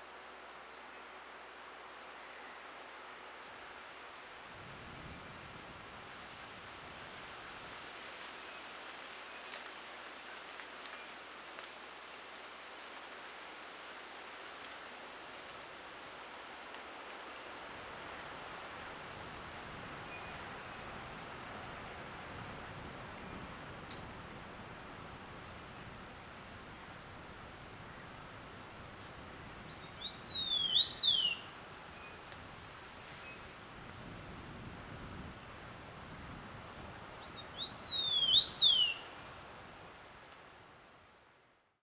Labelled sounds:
Sunda Bush Warbler (Horornis vulcanius)
- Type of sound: song